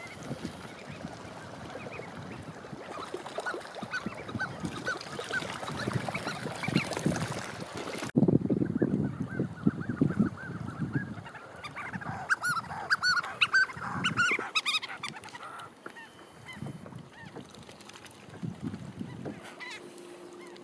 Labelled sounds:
Fluttering Shearwater (Puffinus gavia)
- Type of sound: call